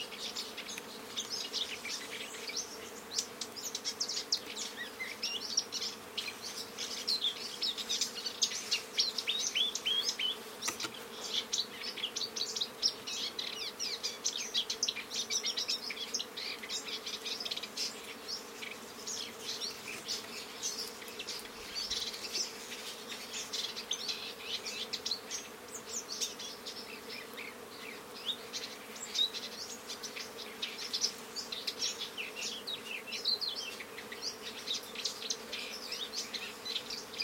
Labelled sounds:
Marsh Warbler (Acrocephalus palustris)
- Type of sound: song
- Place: Grahamstown, Western District, Eastern Cape, South Africa
- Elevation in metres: 550
- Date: 2014-02-09 14:30
- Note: Bird calling from a thick tree in a suburban garden in mid summer